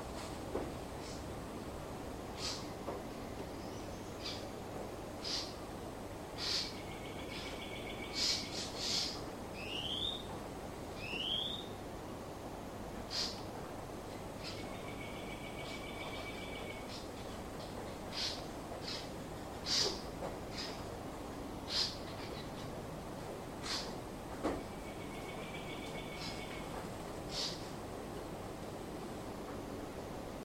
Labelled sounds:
Spectacled Monarch (Symposiachrus trivirgatus)
- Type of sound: call